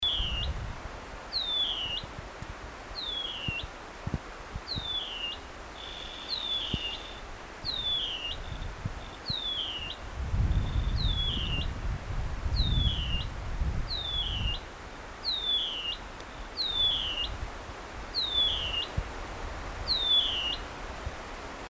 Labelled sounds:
Band-winged Nightjar (Systellura longirostris)
- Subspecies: bifasciata
- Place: Chicauma, Chile
- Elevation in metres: 690
- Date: 2008-10-03 19:00